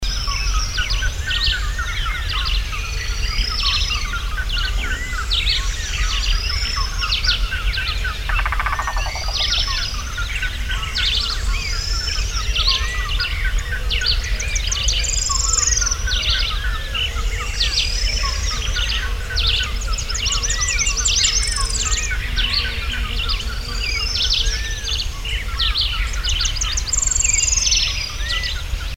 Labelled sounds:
Black-legged Seriema (Chunga burmeisteri)
- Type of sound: dawn chorus
- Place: Santiago del Estero: Destacamento El Guayacán, PN Copo, Argentina
- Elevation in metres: 180
- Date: 2021-11-15 05:55